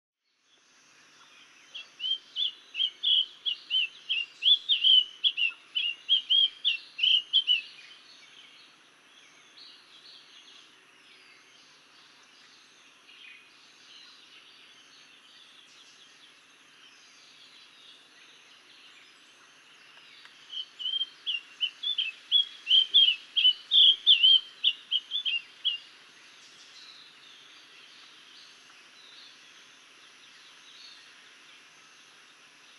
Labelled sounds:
Nilgiri Flycatcher (Eumyias albicaudatus)
- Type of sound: song
- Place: Deshadan Mountain Resort, Munnar, Idukki County, Kerala, India
- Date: 2017-04-15 16:00